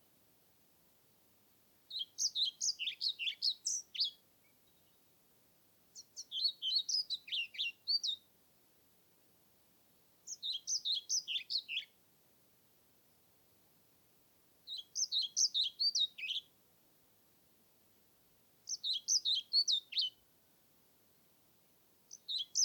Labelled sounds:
European Pied Flycatcher (Ficedula hypoleuca)
- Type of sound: song